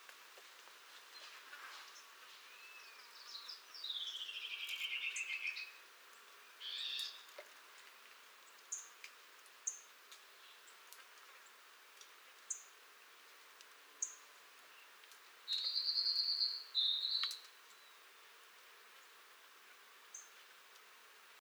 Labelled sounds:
Canyon Wren (Catherpes mexicanus)